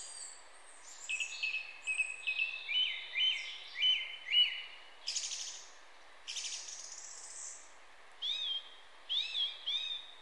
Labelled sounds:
Song Thrush (Turdus philomelos)
- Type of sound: song